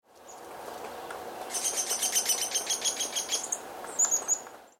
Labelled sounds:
Downy Woodpecker (Dryobates pubescens)
- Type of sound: call
- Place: Dordt College Prairie, Sioux, Iowa, United States
- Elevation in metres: 440
- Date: 2012-12-24 11:54
- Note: Agitated flight call of one bird as it was being chased through a small stand of pine by another Downy Woodpecker